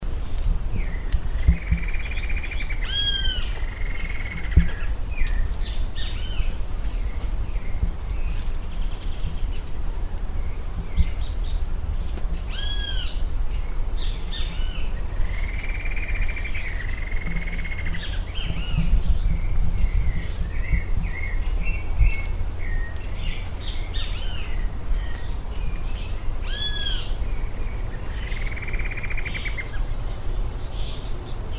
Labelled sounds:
Black-capped Antwren (Herpsilochmus atricapillus)
- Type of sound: song
- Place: Porto Ferreira, São Paulo, Brazil
- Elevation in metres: 600
- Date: 2010-11-10 08:00
- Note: FNJV 30328